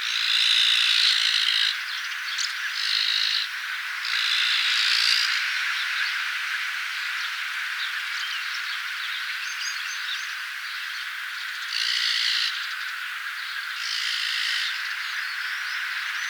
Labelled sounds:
Iberian Magpie (Cyanopica cooki)
- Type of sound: alarm call